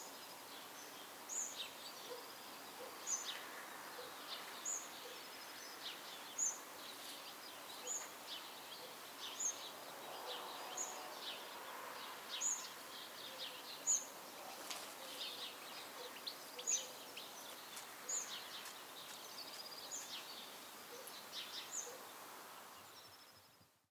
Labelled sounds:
Hawfinch (Coccothraustes coccothraustes)
- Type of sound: call